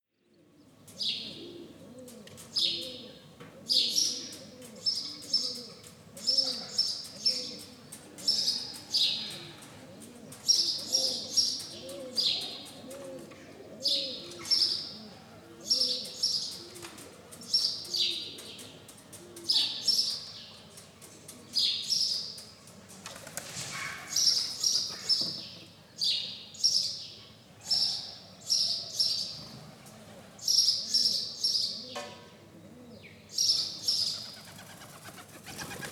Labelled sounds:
House Sparrow (Passer domesticus)
- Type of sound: call
- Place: Cordes-sur-Ciel, Tarn, Occitanie, France
- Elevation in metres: 280
- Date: 2020-03-22 09:15